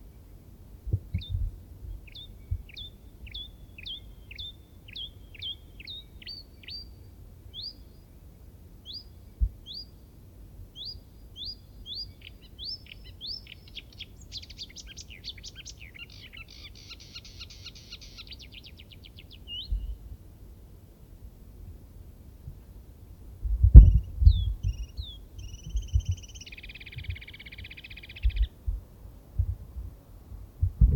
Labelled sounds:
Marsh Warbler (Acrocephalus palustris)
- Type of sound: song